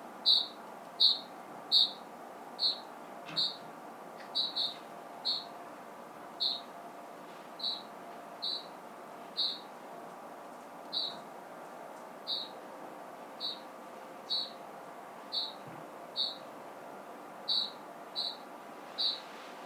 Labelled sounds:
Canyon Wren (Catherpes mexicanus)
- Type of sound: call